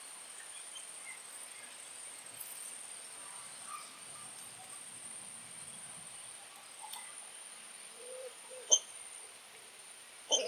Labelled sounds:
Water Rail (Rallus aquaticus)
- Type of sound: call
- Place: Saint-Aybert, Hainaut, Wallonia, France
- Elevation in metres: 20
- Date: 2019-07-04 18:30